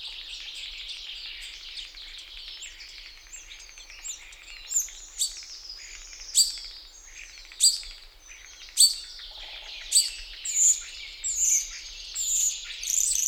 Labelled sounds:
Common Starling (Sturnus vulgaris)